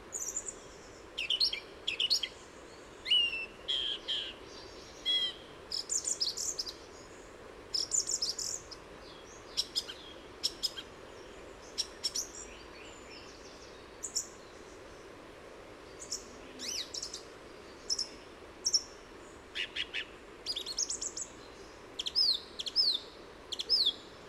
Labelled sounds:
Song Thrush (Turdus philomelos)
- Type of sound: Song at dusk